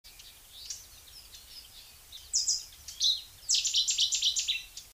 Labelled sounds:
Cetti's Warbler (Cettia cetti)
- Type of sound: song
- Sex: male
- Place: arroyo algarbe, hinojos, huelva, andalucía, Spain
- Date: 2016-01-14